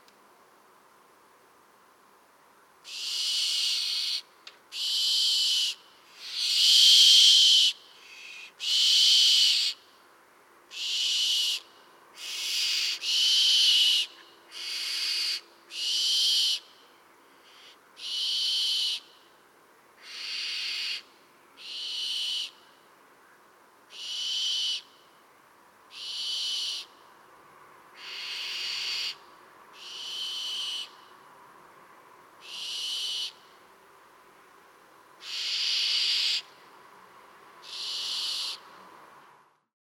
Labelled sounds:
Western Barn Owl (Tyto alba)
- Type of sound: begging call